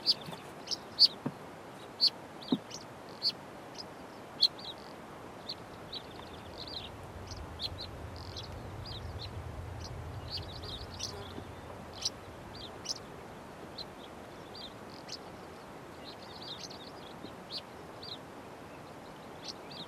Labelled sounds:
Grey-backed Sparrow-Lark (Eremopterix verticalis)
- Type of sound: flight call
- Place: Aberdeen Plain, Western District, Eastern Cape, South Africa
- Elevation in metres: 480
- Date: 2018-11-04 10:30
- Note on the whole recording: A few males flying low overhead, probably because there may have been nests nearby in springtime on a Karoo plain